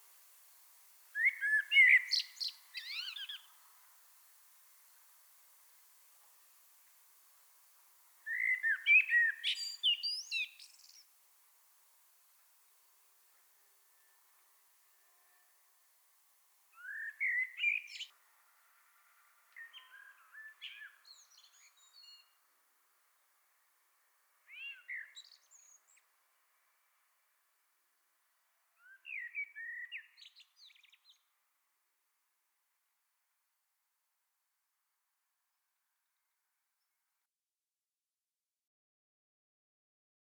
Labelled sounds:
Common Blackbird (Turdus merula)
- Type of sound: song